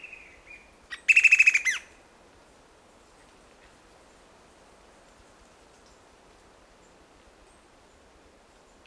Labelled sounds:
Antillean Piculet (Nesoctites micromegas)
- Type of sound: song
- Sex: male
- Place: Sierra de Bahoruco, near Puerto Escondido, Dominican Republic
- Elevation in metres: 550
- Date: 2014-12-04 10:45
- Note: First a distant bird called (sex unknown) then a male, right above my head in cover, immediately replied. This bird was calling randomly and I was fortunate to have just turned on my microphone, having guessed when this bird would call, after several failed attempts. In dry broadleaved forest